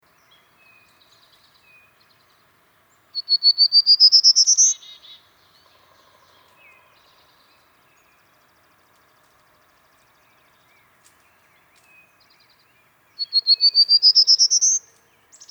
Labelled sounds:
Prairie Warbler (Setophaga discolor)
- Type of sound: song
- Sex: male
- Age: adult
- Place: Lovewell Pond Yudicky Farm - Conservation Area (near Nashua), Hillsborough County, New Hampshire, United States
- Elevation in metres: 60
- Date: 2020-05-20 07:00